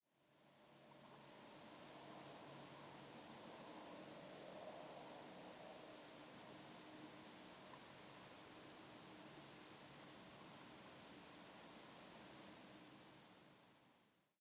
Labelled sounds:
Spotted Flycatcher (Muscicapa striata)
- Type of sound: nocturnal flight call
- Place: Hällögern; Västerbotten, Sweden
- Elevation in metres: 0
- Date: 2023-09-08 23:00